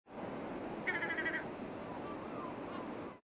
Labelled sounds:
Yellow-legged Gull (Larus michahellis)
- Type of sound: song
- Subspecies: atlantis
- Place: Montaña Clara, Lanzarote, Las Palmas, Canary Islands, Spain
- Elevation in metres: 200
- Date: 2019-12-19 05:00